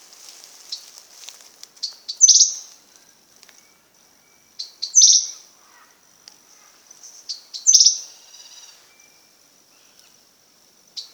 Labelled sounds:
Cabanis's Wren (Cantorchilus modestus)
- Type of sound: call